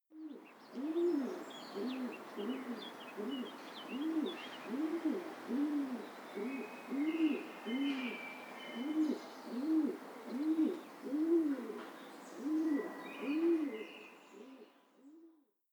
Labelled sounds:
Rock Dove (Columba livia)
- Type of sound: song
- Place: Essen, Düsseldorf, Nordrhein-Westfalen, Germany
- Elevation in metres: 110
- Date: 2017-05-23 08:26